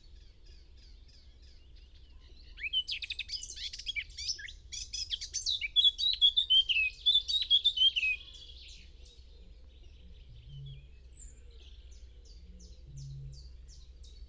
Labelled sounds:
Eurasian Blackcap (Sylvia atricapilla)
- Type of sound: song